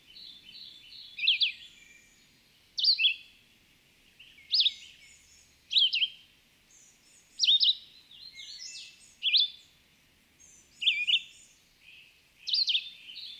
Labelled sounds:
Red-eyed Vireo (Vireo olivaceus)
- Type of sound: song
- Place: Sewanee, Franklin County, Tennessee, United States
- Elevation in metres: 580
- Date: 2007-05-15 05:56